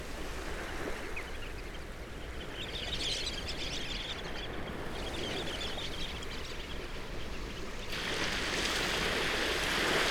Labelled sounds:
Sanderling (Calidris alba)
- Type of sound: call
- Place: Amble, Northumberland, England, United Kingdom
- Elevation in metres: 0
- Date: 2016-11-15 08:22
- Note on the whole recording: Sanderling calls ... not filtered ... parabolic ... background noise